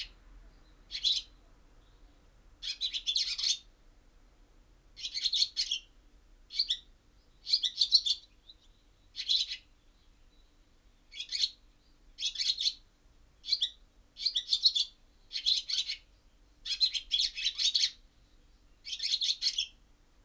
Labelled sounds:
Barn Swallow (Hirundo rustica)
- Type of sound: song